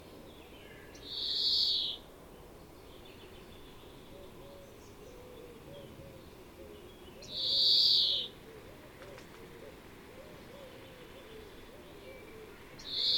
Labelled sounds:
European Greenfinch (Chloris chloris)
- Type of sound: call, song
- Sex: male
- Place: Bernissart, Hainaut, Wallonie, Belgium
- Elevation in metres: 30
- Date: 2021-06-21 20:00
- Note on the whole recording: Song with a few call Mixpre 3 + Telinga Pro5, HP Filter 400Hz -6dB, + 10 10dB